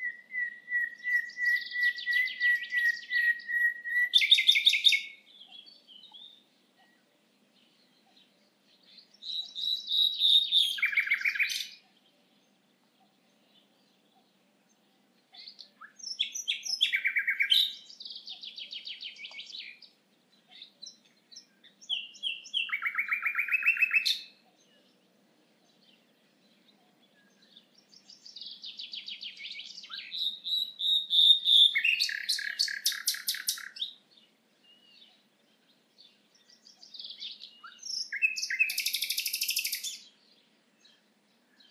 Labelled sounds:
Common Nightingale (Luscinia megarhynchos)
- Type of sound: song